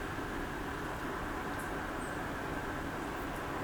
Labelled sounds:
Redwing (Turdus iliacus)
- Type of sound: aberrant, flight call, nocturnal flight call
- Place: Arrondissement de Lorient (near Pluneret), Morbihan, Bretagne, France
- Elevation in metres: 30
- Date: 2022-08-25 02:00